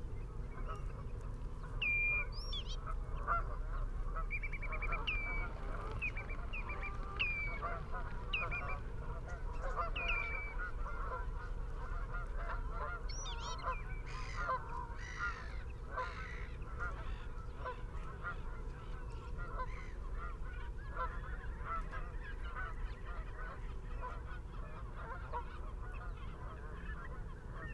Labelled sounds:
Canada Goose (Branta canadensis)
- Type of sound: call